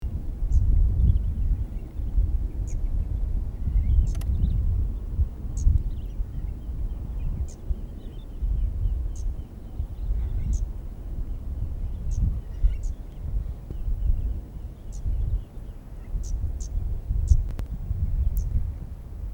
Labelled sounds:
Scarlet-headed Flowerpecker (Dicaeum trochileum)
- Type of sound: call
- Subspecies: trochileum
- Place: Serangan island (west), Bali, Indonesia
- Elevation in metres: 0
- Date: 2015-10-28 17:00
- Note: male calls during feeding in a small tree in a savannah area ; some intervals shortened